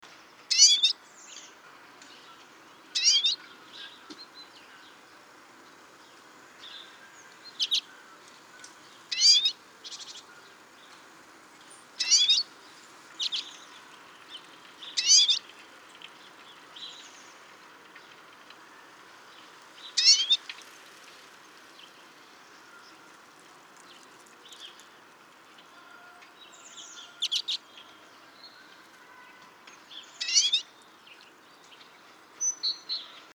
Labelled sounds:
Common Redpoll (Acanthis flammea)
- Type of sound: call
- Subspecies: flammea
- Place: Rozenbroeken, Gent, Oost-Vlaanderen, Belgium
- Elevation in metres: 10
- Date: 2018-03-02